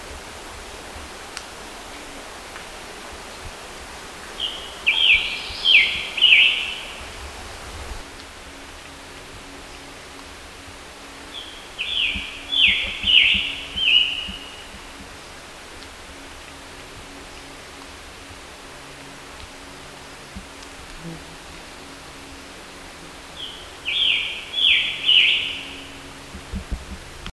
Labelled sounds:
Scarlet Tanager (Piranga olivacea)
- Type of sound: song